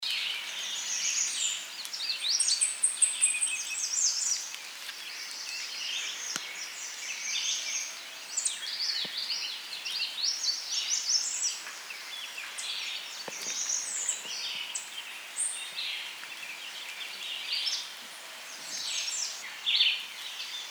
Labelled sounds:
Blackpoll Warbler (Setophaga striata)
- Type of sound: song
- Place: Garret Mountain Reservation, Passaic Co., NJ, United States
- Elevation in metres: 100
- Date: 2012-05-14 12:40
- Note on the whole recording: Natural song from a medium-paced migrant bird about 10m up in mixed deciduous forest edge by glade. A faster-paced bird in background